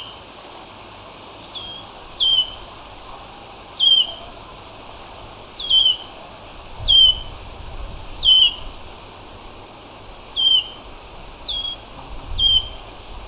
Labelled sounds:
Wood Warbler (Phylloscopus sibilatrix)
- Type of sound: call